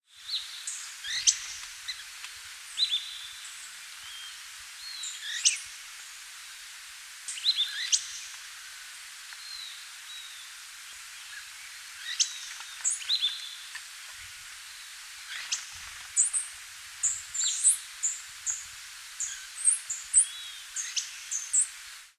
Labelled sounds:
Baird's Flycatcher (Myiodynastes bairdii)
- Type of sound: song
- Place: El Limon, Lambayeque, Peru
- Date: 2007-12-25 06:20
- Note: ID certainty 100%. (Archiv. tape 521 side A track 90 seq. B)